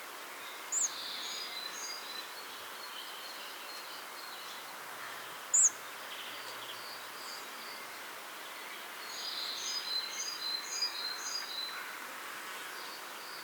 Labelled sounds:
Hawfinch (Coccothraustes coccothraustes)
- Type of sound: call, flight call
- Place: Hägendorf, Olten, Solothurn, Switzerland
- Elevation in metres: 500
- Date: 2016-04-02 12:16